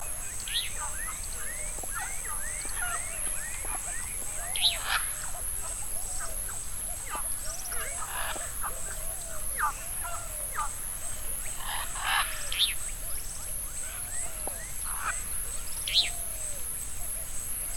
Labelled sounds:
Pied Water Tyrant (Fluvicola pica)
- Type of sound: song
- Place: Rio Sarare/Rio Burguita, Apure, Venezuela
- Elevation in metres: 0
- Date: 1996-12-30 16:00
- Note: ID certainty 100%. (Archiv. tape 51 side B track 18 seq. C)